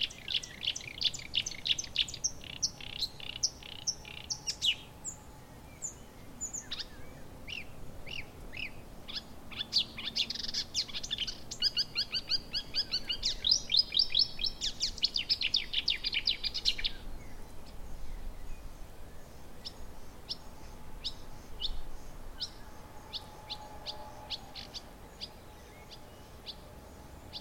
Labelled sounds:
Marsh Warbler (Acrocephalus palustris)